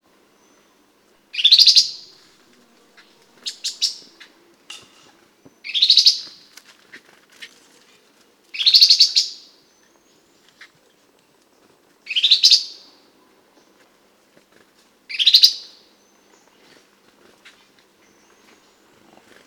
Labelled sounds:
David's Fulvetta (Alcippe davidi)
- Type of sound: call
- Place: Phong Nha-Ke Bang National Park, Bo Trach District, Quang Binh province, Vietnam
- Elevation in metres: 260
- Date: 2013-01-13 13:05